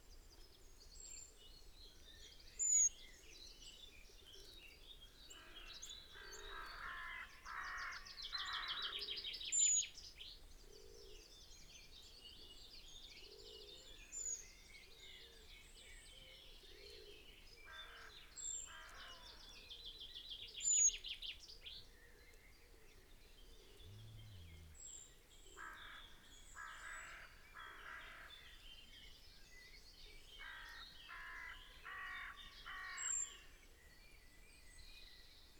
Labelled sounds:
Eurasian Treecreeper (Certhia familiaris)
- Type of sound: call
- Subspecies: britannica
- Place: Ryedale District (near West Lutton), North Yorkshire, England, United Kingdom
- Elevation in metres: 100
- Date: 2021-07-04 06:57